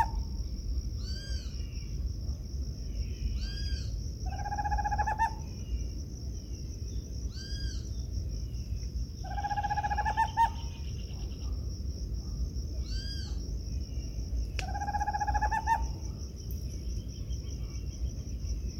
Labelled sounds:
Tropical Screech Owl (Megascops choliba)
- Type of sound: song